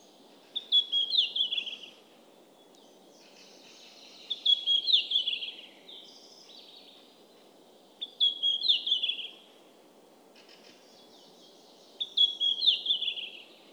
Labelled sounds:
Red-flanked Bluetail (Tarsiger cyanurus)
- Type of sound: song
- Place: Mirnoye, Turukhansky District, Krasnoyarsk Krai, Russian Federation
- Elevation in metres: 20
- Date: 2017-06-04 07:00